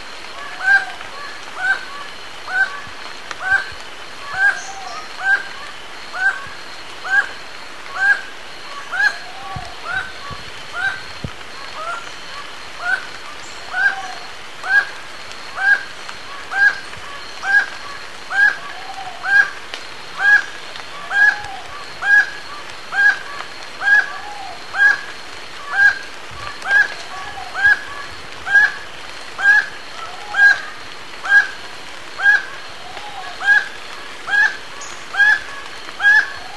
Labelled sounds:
Chestnut-tipped Toucanet (Aulacorhynchus derbianus)
- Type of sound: call